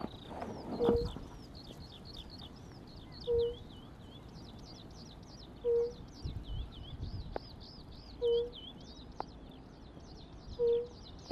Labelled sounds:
Eurasian Skylark (Alauda arvensis)
- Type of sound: song
- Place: Mykolaivs'kyi district, Lviv Oblast, Ukraine
- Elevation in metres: 240
- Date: 2019-05-24 10:30